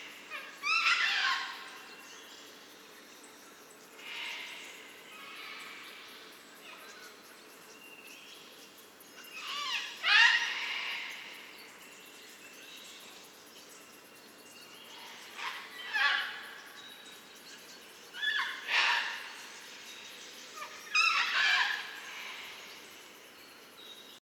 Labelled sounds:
Sulphur-crested Cockatoo (Cacatua galerita)
- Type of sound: call